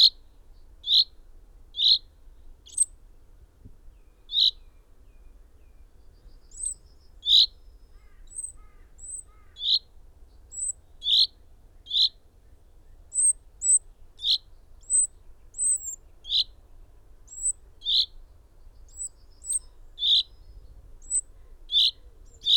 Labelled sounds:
Common Chaffinch (Fringilla coelebs)
- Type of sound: call